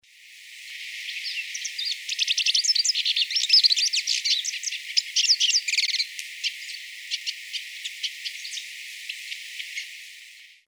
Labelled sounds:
Hooded Siskin (Spinus magellanicus)
- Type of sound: song
- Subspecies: capitalis
- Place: Azuay: Cajas NP (mid), Ecuador
- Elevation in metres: 3360